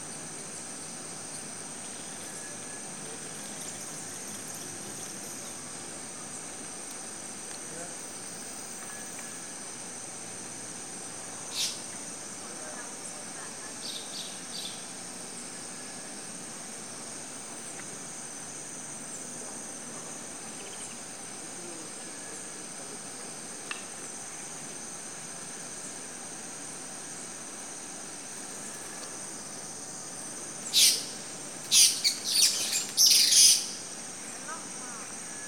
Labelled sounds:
Sulphury Flycatcher (Tyrannopsis sulphurea)
- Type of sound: song